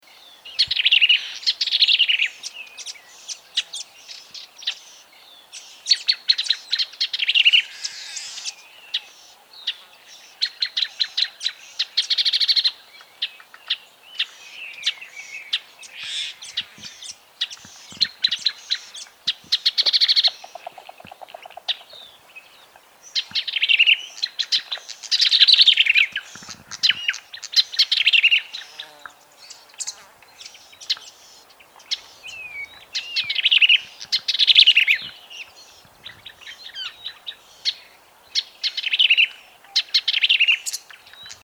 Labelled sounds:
Boran Cisticola (Cisticola bodessa)
- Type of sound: song
- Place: Buduluk, Oromia, Ethiopia
- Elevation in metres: 1500
- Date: 2015-12-21